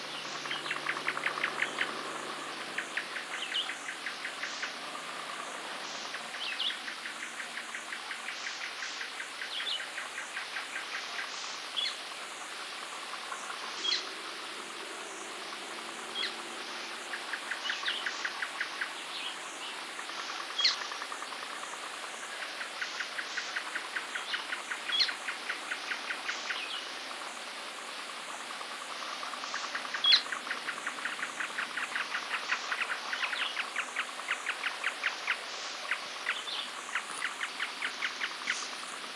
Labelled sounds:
Serra Antwren (Formicivora serrana)
- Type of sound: call, duet, song
- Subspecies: littoralis
- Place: Praia de Massambaba, Araruama, Rio de Janeiro, Brazil
- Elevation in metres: 5
- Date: 1997-02-10 6:45
- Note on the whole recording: DCB 154-3